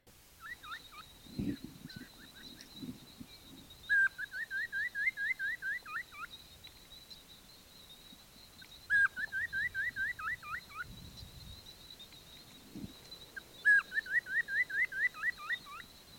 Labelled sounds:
Tawny Antpitta (Grallaria quitensis)